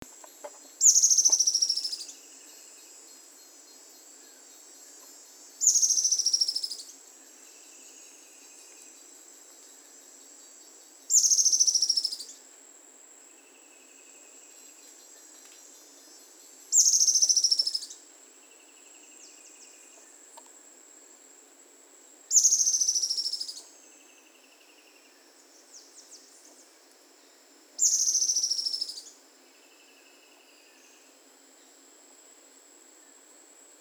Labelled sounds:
Ornate Stipplethroat (Epinecrophylla ornata)
- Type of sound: song
- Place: Portel, state of Pará., Brazil
- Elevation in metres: 70
- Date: 2021-09-17 06:00